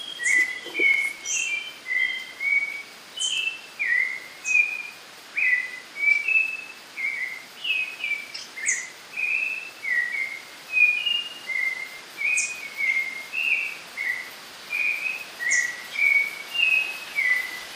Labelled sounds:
Hauxwell's Thrush (Turdus hauxwelli)
- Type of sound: song
- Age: adult
- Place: Sinop, Cascalheiras - Mato Grosso, Brazil
- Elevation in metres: 340
- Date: 2022-09-18 11:25
- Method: in the hand